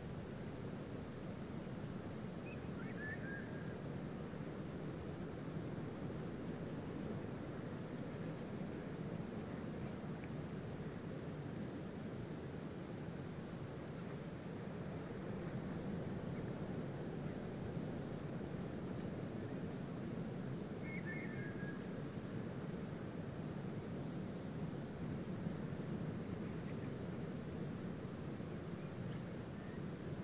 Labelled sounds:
Redwing (Turdus iliacus)
- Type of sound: nocturnal flight call